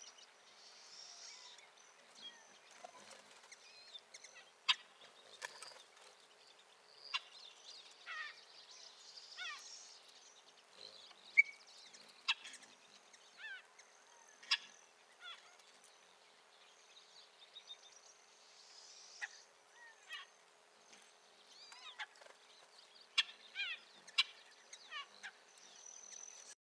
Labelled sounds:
Scott's Oriole (Icterus parisorum)
- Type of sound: call